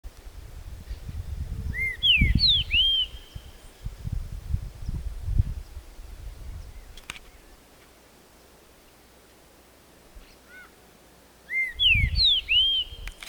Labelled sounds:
Green-winged Saltator (Saltator similis)
- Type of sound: song
- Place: Banhado do Taim region, Rio Grande, Rio Grande do Sul, Brazil
- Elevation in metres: 10
- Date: 2012-11-20 13:30